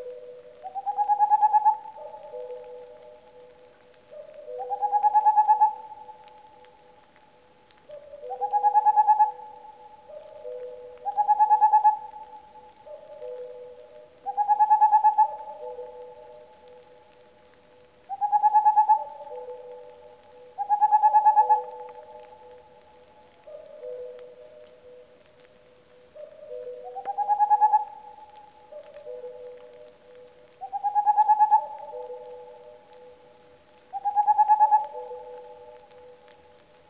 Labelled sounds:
Boreal Owl (Aegolius funereus)
- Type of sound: song